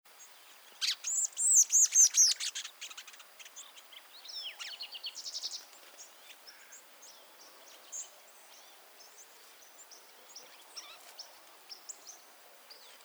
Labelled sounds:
Canyon Towhee (Melozone fusca)
- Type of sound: call, duet
- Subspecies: mesoleuca
- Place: San Bernardino National Wildlife Refuge, Cochise County, Arizona, United States
- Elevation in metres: 1100
- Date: 2010-10-15 08:17
- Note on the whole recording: heavy overlay of song and calls of Green-tailed Towhee (wintering) on top of a pair of towhees interacting; jet only partially filtered